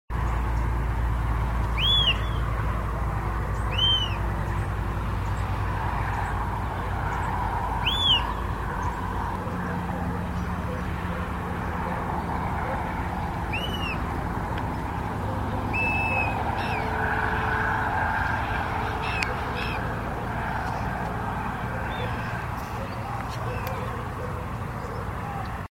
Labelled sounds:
Nutting's Flycatcher (Myiarchus nuttingi)
- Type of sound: call
- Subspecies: flavidior
- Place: Comayagua, Honduras
- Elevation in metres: 700
- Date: 2019-07-17 06:00